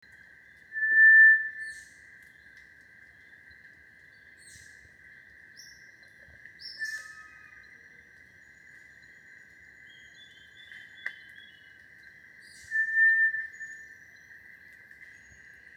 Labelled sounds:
Cinereous Tinamou (Crypturellus cinereus)
- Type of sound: song
- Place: Dom Eliseu, Pará, Brazil
- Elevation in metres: 260
- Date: 2019-01-24 06:30